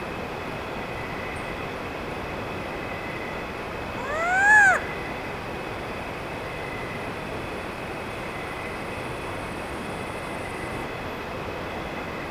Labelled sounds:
Black-banded Owl (Strix huhula)
- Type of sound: call